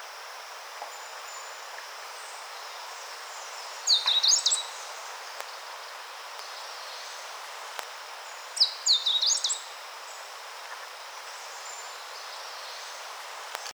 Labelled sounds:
Sulawesi Myzomela (Myzomela chloroptera)
- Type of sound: song